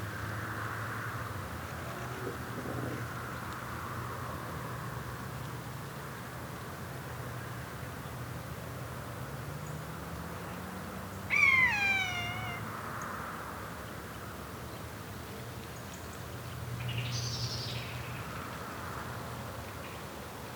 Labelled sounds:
Common Buzzard (Buteo buteo)